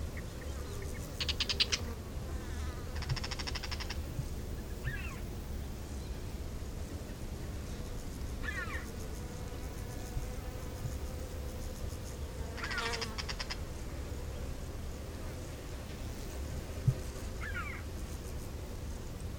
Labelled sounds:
Woodchat Shrike (Lanius senator)